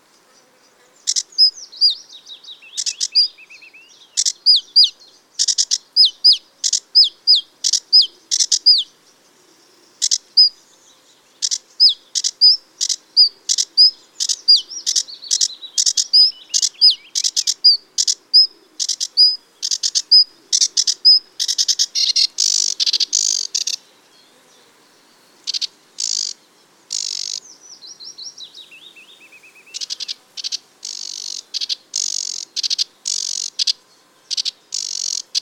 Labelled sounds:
Sedge Warbler (Acrocephalus schoenobaenus)
- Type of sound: song